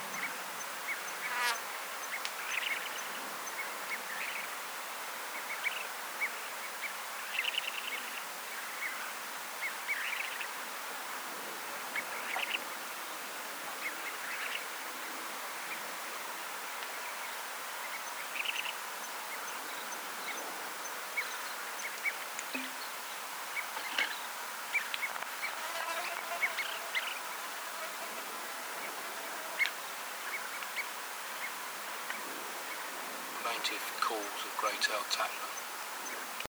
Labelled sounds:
Kentish Plover (Charadrius alexandrinus)
- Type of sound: call